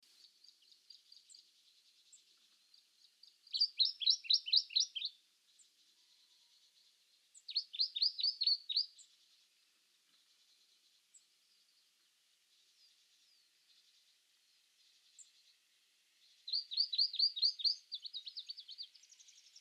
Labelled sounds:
Dusky Warbler (Phylloscopus fuscatus)
- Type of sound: song
- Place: Cape Nanhui, China
- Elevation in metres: 0
- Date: 2021-04-18 05:34